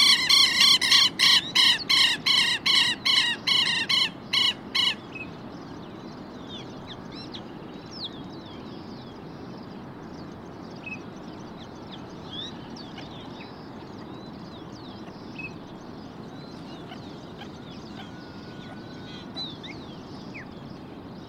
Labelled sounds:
Southern Lapwing (Vanellus chilensis)
- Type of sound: call